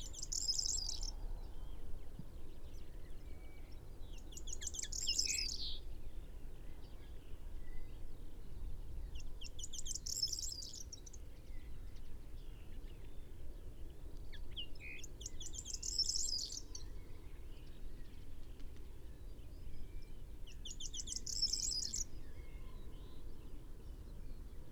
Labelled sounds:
Corn Bunting (Emberiza calandra)
- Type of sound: song